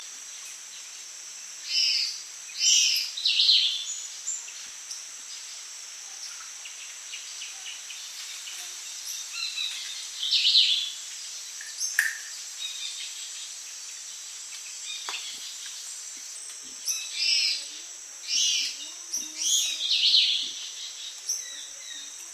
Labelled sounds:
Zimmer's Flatbill (Tolmomyias assimilis)
- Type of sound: song
- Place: Roura, Crique Saint-Georges, French Guiana
- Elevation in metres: 10
- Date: 2019-01-06 11:30